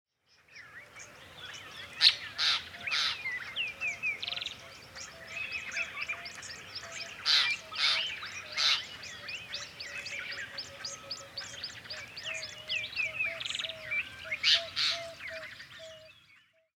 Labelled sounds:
Black-backed Puffback (Dryoscopus cubla)
- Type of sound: call
- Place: Makhado Local Municipality (near Louis Trichardt), Vhembe District Municipality, Limpopo, South Africa
- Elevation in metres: 1100
- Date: 2023-09-03 07:00